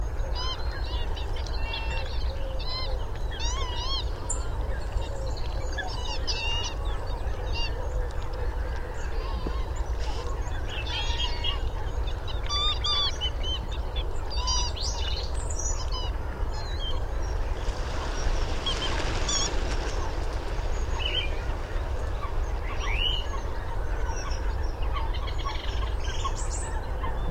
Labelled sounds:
Northern Lapwing (Vanellus vanellus)
- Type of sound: flight call
- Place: Petit-Mars, Loire-Atlantique, Pays de la Loire, France
- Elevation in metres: 10
- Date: 2016-01-09 09:30